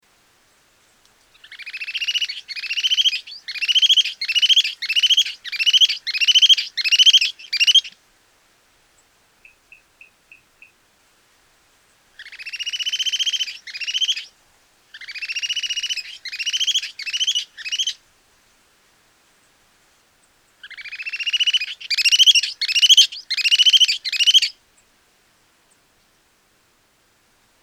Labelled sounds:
White-chinned Thistletail (Asthenes fuliginosa)
- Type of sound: song
- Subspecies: peruviana
- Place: Abra Barro Negro, Amazonas, Peru
- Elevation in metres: 3600
- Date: 2012-10-29 08:45
- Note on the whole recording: song from the same bird as in XC118967 in response to playback; while singing the bird was perched on top of a large bush and lifting its wings in time to the song